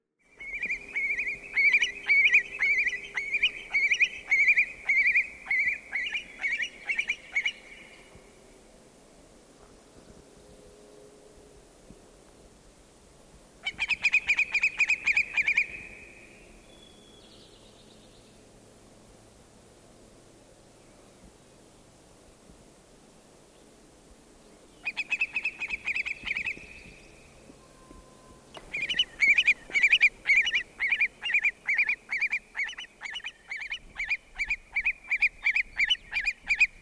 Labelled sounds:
Long-billed Curlew (Numenius americanus)
- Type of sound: call
- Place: East Kootenay E (near Wasa), East Kootenay, British Columbia, Canada
- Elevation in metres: 800
- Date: 1988-05-19 08:00